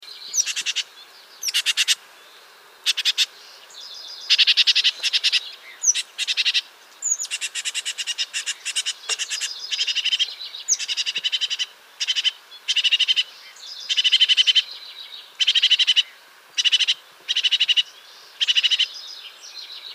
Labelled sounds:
Oak Titmouse (Baeolophus inornatus)
- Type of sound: call, song
- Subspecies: affabilis
- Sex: male
- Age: adult
- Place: Mike's Sky Rancho, Sierra San Pedro Martir, Baja California, Mexico
- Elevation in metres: 1200
- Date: 2021-05-19 06:28
- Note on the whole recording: calls from same bird or territory as the earlier recording this morning; are the high notes after 0:32 also the titmouse?; a.k.a. B. i. murinus (nomenclatural issues); interval shortened at 0:58 for more from just under the crowns of several 10 m willow trees; quality best early on, otherwise much overlay of other species until the end; the Lesser Goldfinch imitates the Titmouse after 1:20.4; interval altered at 5:40, 6:20